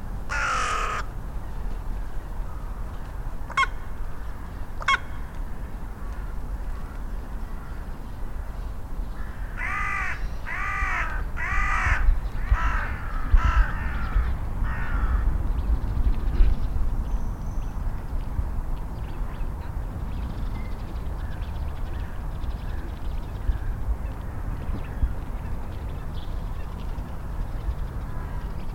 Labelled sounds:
Carrion Crow (Corvus corone)
- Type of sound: call